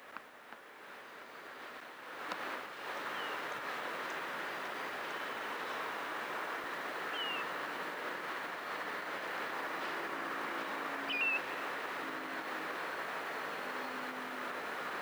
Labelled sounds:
European Golden Plover (Pluvialis apricaria)
- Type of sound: nocturnal flight call
- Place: Plaça Vila VNG - Catalunya, Spain
- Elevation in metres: 20
- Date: 2022-12-01 05:25